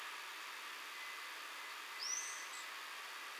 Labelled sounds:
Common Swift (Apus apus)
- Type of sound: call, flight call, nocturnal flight call
- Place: Vigo, Pontevedra, Galicia, Spain
- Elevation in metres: 40
- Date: 2024-04-23 23:35